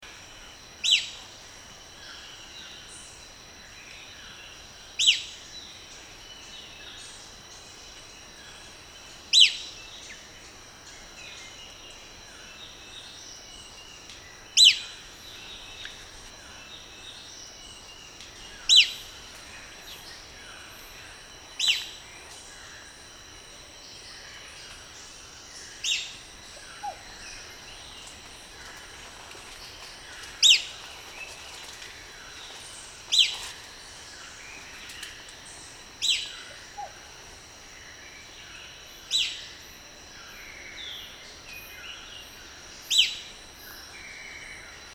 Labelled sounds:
Yellow-throated Spadebill (Platyrinchus flavigularis)
- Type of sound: call
- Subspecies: flavigularis
- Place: Wildsumaco, 5km NW Guagua Sumaco, Napo, Ecuador
- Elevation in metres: 1400
- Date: 2013-02-14 09:00
- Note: natural vocalization; calls from the same bird as in XC122180, about 3m up in dense primary foothill forest